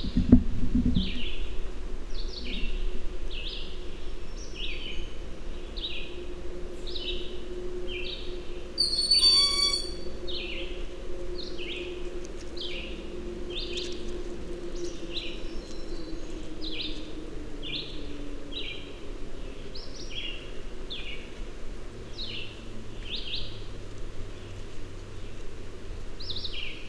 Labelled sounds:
Broad-winged Hawk (Buteo platypterus)